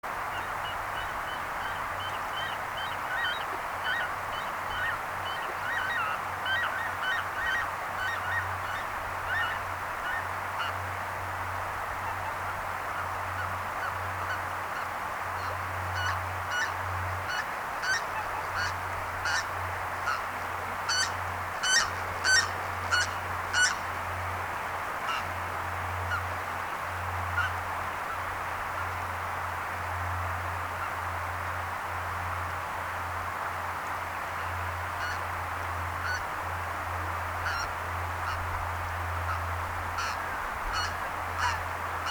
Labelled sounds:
Lesser White-fronted Goose (Anser erythropus)
- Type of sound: alarm call, flight call
- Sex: female, male
- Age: adult
- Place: Momskiy Natsional'nyy Ulus, Sakha Republic, Russian Federation
- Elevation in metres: 460
- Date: 2021-06-11 21:30
- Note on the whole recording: Territory of nesting 6 pairs of geese